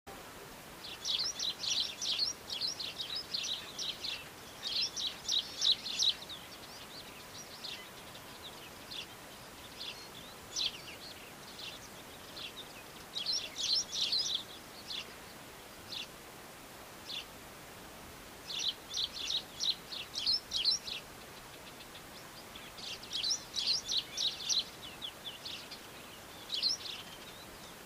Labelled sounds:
House Sparrow (Passer domesticus)
- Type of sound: call
- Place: brazo del este, sevilla, andalucía, Spain
- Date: 2015-05-12
- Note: el aspecto de estas aves era de gorrión común, Passer Domesticus, salvo por la parte alta de la cabeza más rojiza que denota la hibridación de estos ejemplares con gorrión moruno, Passer Hispaniolensis. Sin embargo sus voces y el hábitat que ocupaba la pequeña colonia, un tarajal cerca de un curso de agua semiseco, eran más propios del gorrión moruno. La hibridación de estas dos especies genéticamente próximas es frecuente y a veces da casos bastante curiosos como éste. El lugar consiste en una serie de plantaciones de arroz, canales de irrigación para éstas cubiertos de vegetación, praderas de almajo y eriales. En aquel momento los canales de riego aún no tenían agua porque no se había plantado aún el arroz, y a causa de la escasez de lluvias primaverales a penas había unos charcones de agua